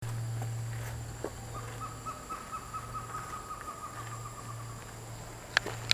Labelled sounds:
Great Antshrike (Taraba major)
- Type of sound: song
- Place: Lancetilla Botanical Gardens (Tela), Honduras
- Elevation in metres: 30
- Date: 2017-10-04 14:30